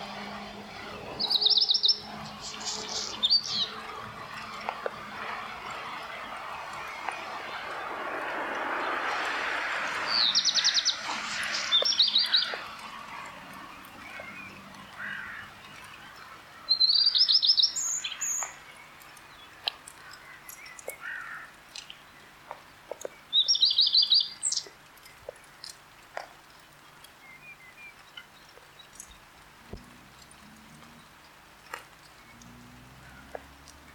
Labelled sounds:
Common Redstart (Phoenicurus phoenicurus)
- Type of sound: aberrant, song
- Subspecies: phoenicurus
- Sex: male
- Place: Beton Christen AG (near Pratteln), Arlesheim, Basel-Landschaft, Switzerland
- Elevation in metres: 280
- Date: 2020-04-30 12:00